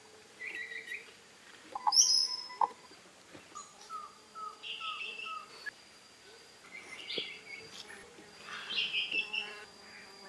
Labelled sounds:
Dwarf Tyrant-Manakin (Tyranneutes stolzmanni)
- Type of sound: call
- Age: adult
- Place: Sinop, Mato Grosso, Estrada Clotilde, Brazil
- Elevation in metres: 380
- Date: 2022-09-17 7:35
- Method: in the hand